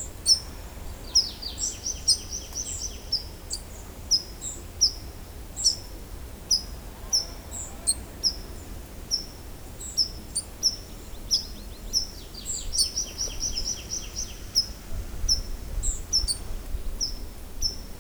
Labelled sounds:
Tree Pipit (Anthus trivialis)